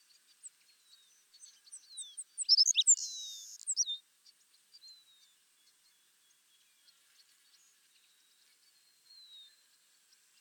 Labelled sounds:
Savannah Sparrow (Passerculus sandwichensis)
- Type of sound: song
- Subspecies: brunnescens
- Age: adult
- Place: Toluca de Lerdo, Toluca, Estado de México, Mexico
- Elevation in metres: 2700
- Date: 2021-07-14 12:00